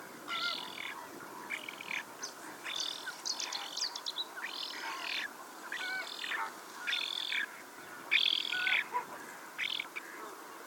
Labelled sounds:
Eurasian Spoonbill (Platalea leucorodia)
- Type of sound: call
- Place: Saintes-Maries-de-la-Mer, Bouches-du-Rhône, Provence-Alpes-Côte d'Azur, France
- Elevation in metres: 0
- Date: 2020-09-01 08:30